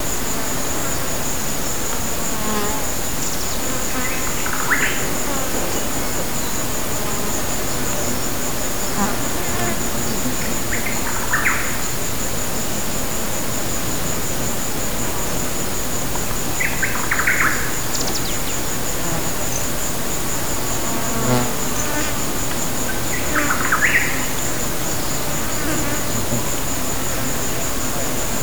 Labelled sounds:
Böhm's Spinetail (Neafrapus boehmi)
- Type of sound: call
- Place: Camacho, Marromeu, Sofala, Mozambique
- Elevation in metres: 180
- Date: 2021-10-24 11:45
- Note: Flight calls at 3 seconds and 18 seconds; call at 18 seconds is stronger